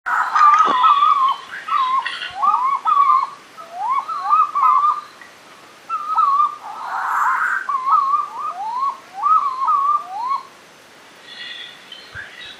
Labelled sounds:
Purple-throated Fruitcrow (Querula purpurata)
- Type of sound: song
- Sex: female, male
- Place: Estreito, Maranhão Fazenda Monte pio, Brazil
- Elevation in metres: 240
- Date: 2018-07-12 15:01